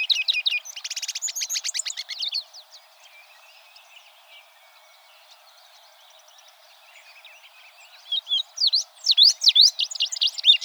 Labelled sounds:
Tropeiro Seedeater (Sporophila beltoni)
- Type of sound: song